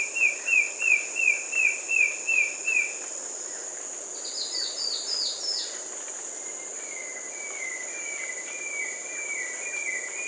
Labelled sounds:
Black-headed Antbird (Percnostola rufifrons)
- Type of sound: song